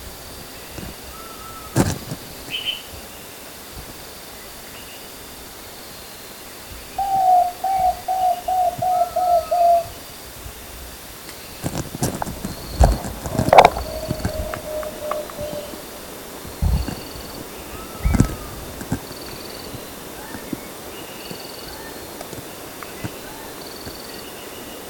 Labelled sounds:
Whiskered Pitta (Erythropitta kochi)